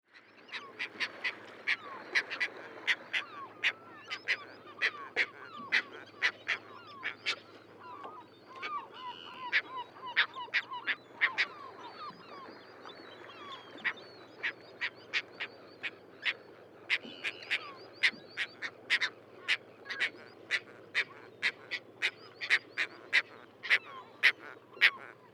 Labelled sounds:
Caspian Tern (Hydroprogne caspia)
- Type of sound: alarm call
- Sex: female, male
- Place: Lake Vänern, Västra Götaland, Sweden
- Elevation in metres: 40
- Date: 2018-07-16 19:22